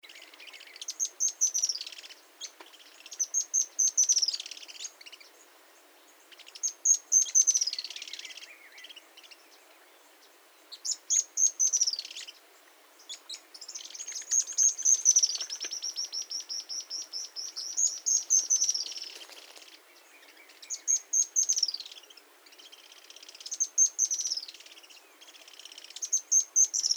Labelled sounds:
Pallid Spinetail (Cranioleuca pallida)
- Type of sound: song
- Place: Parna Caparaó, Alto Caparaó, Minas Gerais, Brazil
- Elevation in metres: 2200
- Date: 2017-08-18 09:00
- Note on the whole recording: Spontaneous song. Two birds was foraging